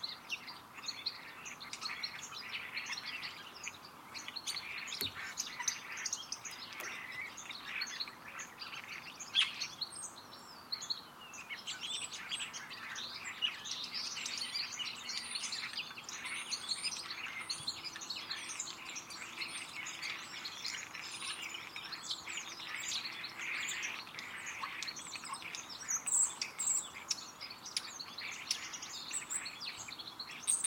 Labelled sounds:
Common Starling (Sturnus vulgaris)